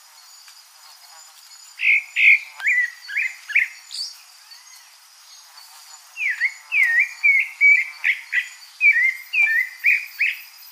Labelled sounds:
Pale-breasted Thrush (Turdus leucomelas)
- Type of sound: song